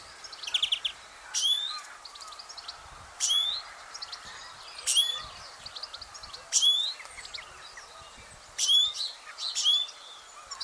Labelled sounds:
European Greenfinch (Chloris chloris)
- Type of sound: alarm call
- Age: adult
- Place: Pléhédel, Côtes-d'Armor, Bretagne, France
- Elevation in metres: 90
- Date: 2023-04-07 09:30